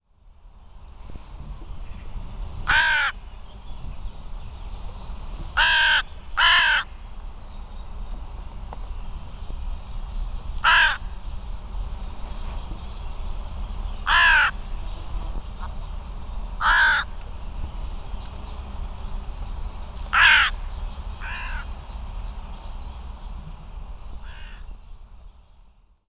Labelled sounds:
Hooded Crow (Corvus cornix)
- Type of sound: call
- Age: adult
- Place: Corigliano-Rossano (near Corigliano Calabro), Province of Cosenza, Calabria, Italy
- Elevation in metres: 0
- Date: 2023-05-26 11:23